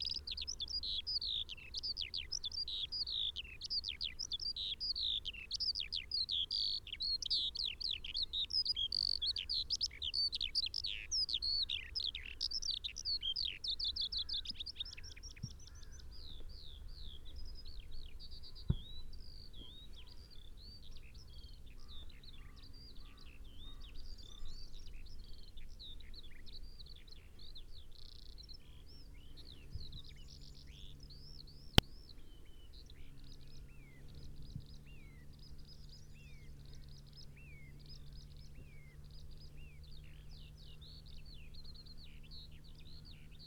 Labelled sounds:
Eurasian Skylark (Alauda arvensis)
- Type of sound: song